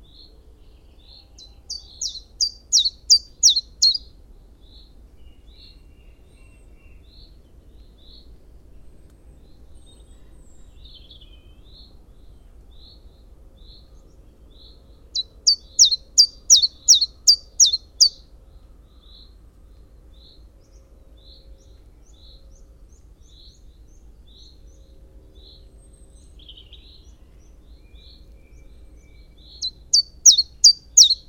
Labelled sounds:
Common Chiffchaff (Phylloscopus collybita)
- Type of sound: song